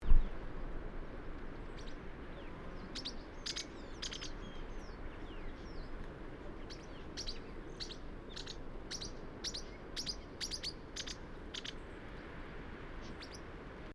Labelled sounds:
Grey-hooded Parakeet (Psilopsiagon aymara)
- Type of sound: call
- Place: Huajchilla, La Paz, Bolivia
- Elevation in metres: 3200
- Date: 2013-04-24 11:00